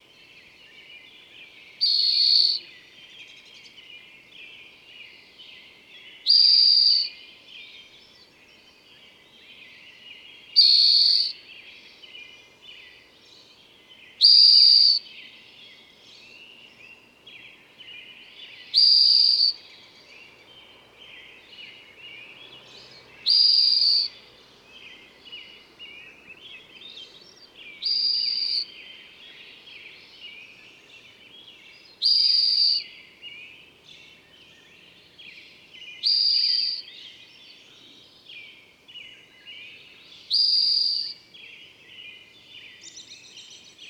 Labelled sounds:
Spotted Towhee (Pipilo maculatus)
- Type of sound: call
- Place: Porpoise Bay (near Sechelt), Sunshine Coast Regional District, British Columbia, Canada
- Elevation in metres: 30
- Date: 2000-07-18 05:00